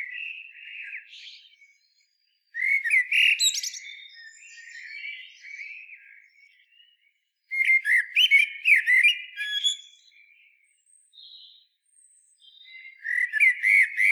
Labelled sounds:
Common Blackbird (Turdus merula)
- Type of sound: song